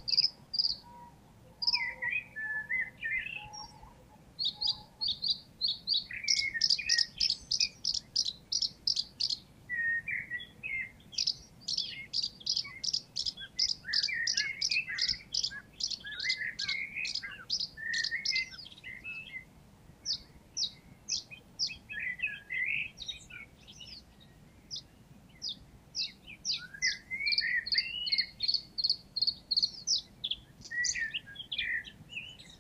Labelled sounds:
Bluethroat (Luscinia svecica)
- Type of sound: song